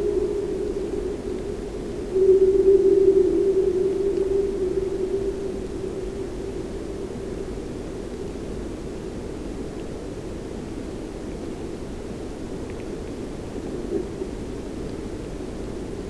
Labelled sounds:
Ural Owl (Strix uralensis)